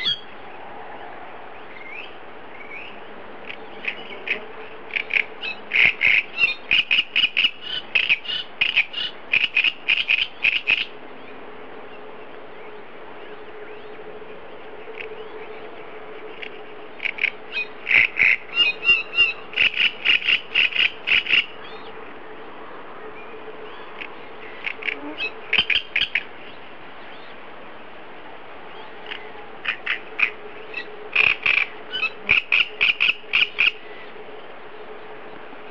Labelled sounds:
Great Reed Warbler (Acrocephalus arundinaceus)
- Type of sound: song